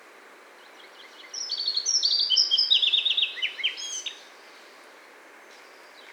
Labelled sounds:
Taiga Flycatcher (Ficedula albicilla)
- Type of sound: song
- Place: Murino, Slyudyansky District, Irkutskaya oblast', Russian Federation
- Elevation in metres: 460
- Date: 2019-06-19 14:00